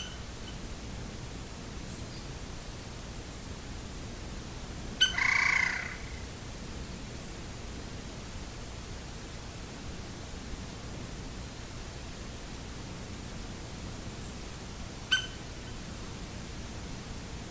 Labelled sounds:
Lineated Woodpecker (Dryocopus lineatus)